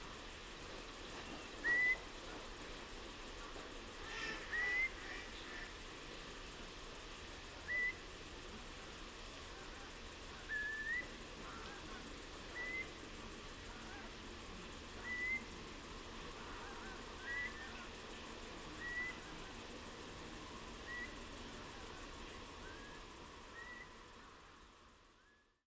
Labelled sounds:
European Golden Plover (Pluvialis apricaria)
- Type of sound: nocturnal flight call